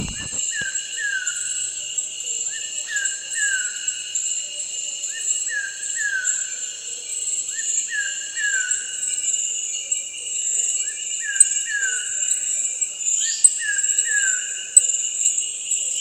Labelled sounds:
Olive Long-tailed Cuckoo (Cercococcyx olivinus)
- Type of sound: song
- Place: Nyamibe Forest (Bonkro), Ghana
- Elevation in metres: 150
- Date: 2021-11-04 17:30